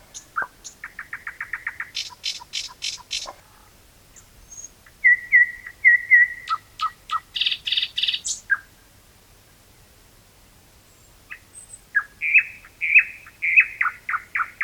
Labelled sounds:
Thrush Nightingale (Luscinia luscinia)
- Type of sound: song